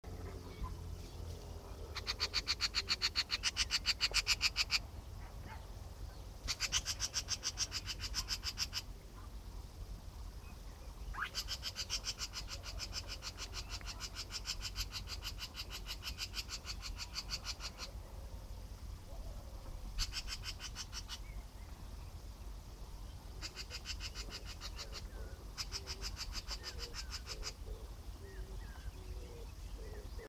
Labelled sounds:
Rusty-cheeked Scimitar Babbler (Erythrogenys erythrogenys)
- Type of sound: alarm call, ?
- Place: Shanti Stupa, Pokhara, Nepal
- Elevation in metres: 1200
- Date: 2017-04-09 08:14